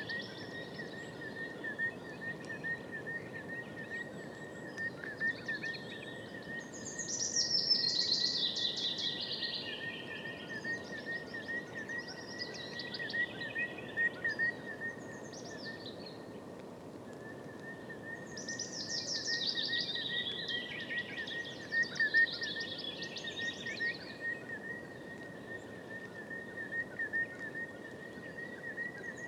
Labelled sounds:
Common Greenshank (Tringa nebularia)
- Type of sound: song